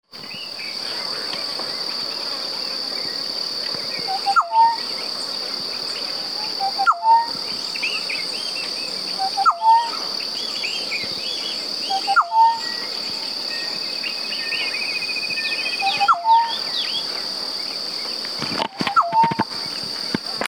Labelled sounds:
Tropical Boubou (Laniarius major)
- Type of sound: duet, song
- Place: Kigali, Rwanda
- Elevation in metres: 1450
- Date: 2010-09-18 07:00